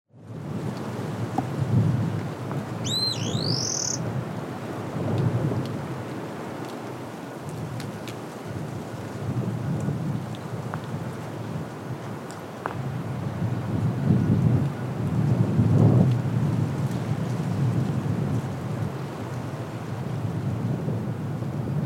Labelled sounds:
Golden-browed Chat-Tyrant (Silvicultrix pulchella)
- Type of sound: call
- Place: 'Siberia' NE of Empalme, Santa Cruz dept., Bolivia
- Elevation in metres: 2600
- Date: 2018-09-14 08:30